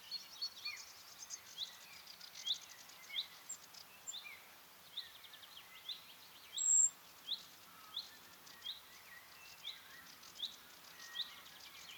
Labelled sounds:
Eurasian Treecreeper (Certhia familiaris)